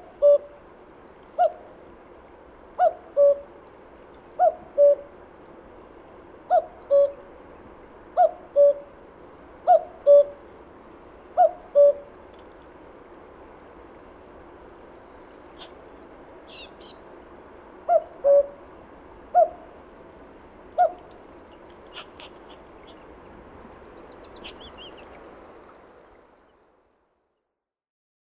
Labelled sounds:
Common Cuckoo (Cuculus canorus)
- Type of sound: call